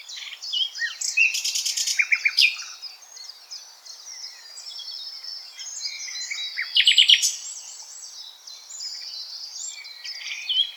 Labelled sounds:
Common Nightingale (Luscinia megarhynchos)
- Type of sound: song